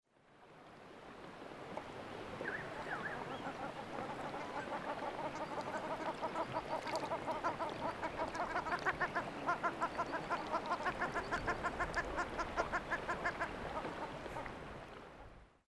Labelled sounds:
Maned Duck (Chenonetta jubata)
- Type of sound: call
- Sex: female, male
- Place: Tinaroo, Queensland, Australia
- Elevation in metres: 650
- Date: 2015-08-19 13:00
- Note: few pairs of birds swimming in the lake